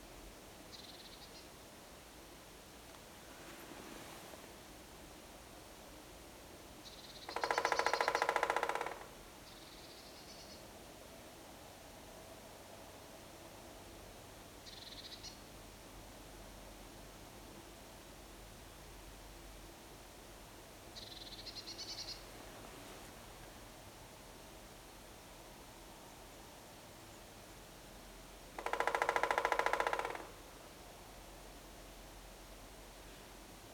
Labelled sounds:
Eurasian Three-toed Woodpecker (Picoides tridactylus)
- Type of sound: drumming